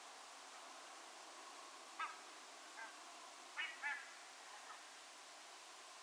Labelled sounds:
Barnacle Goose (Branta leucopsis)
- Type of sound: nocturnal flight call
- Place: Hov, Uppsala, Uppsala län, Sweden
- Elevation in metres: 30
- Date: 2022-05-21 00:12